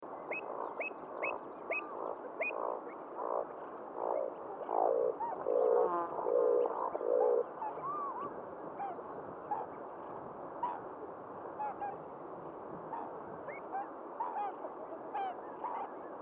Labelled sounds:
Asian Dowitcher (Limnodromus semipalmatus)
- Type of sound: call
- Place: Bayankhongor, Mongolia
- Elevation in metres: 1300
- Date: 2017-05-29 04:44
- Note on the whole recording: calling whilst standing in shallow water. Same as on XC412130